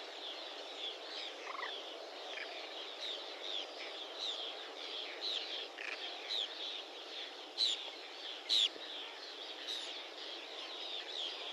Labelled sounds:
Whiskered Tern (Chlidonias hybrida)